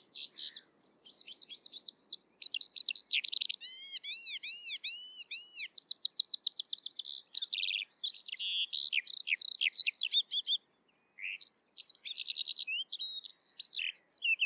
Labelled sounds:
Eurasian Skylark (Alauda arvensis)
- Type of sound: song